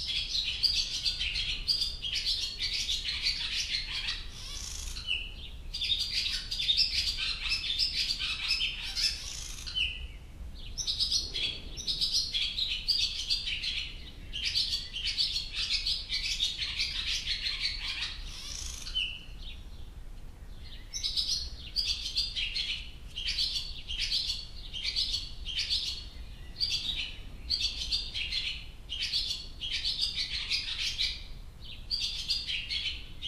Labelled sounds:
Barn Swallow (Hirundo rustica)
- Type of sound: song